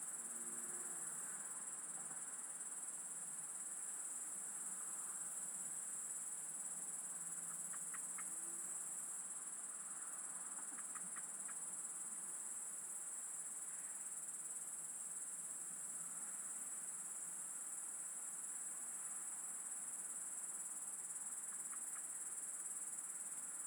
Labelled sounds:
Common Blackbird (Turdus merula)